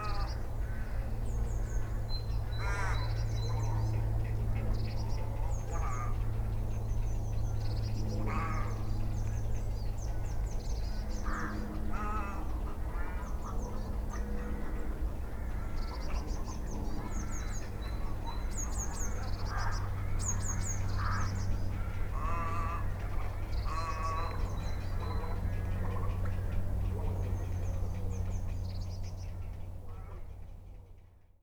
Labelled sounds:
Little Egret (Egretta garzetta)
- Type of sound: call